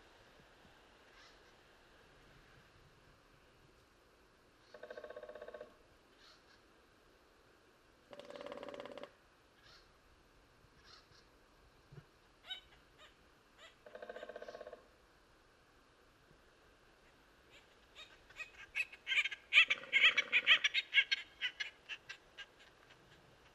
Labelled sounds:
Acorn Woodpecker (Melanerpes formicivorus)